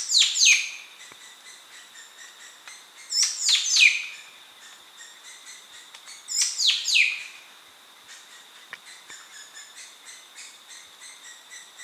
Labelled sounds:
Malia (Malia grata)
- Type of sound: call